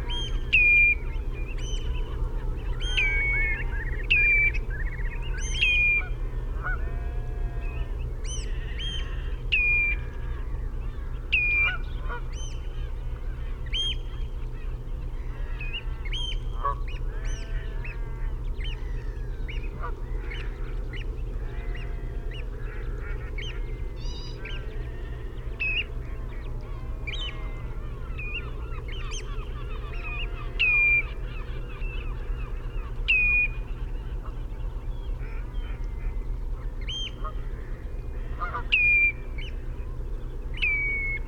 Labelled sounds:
Canada Goose (Branta canadensis)
- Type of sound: call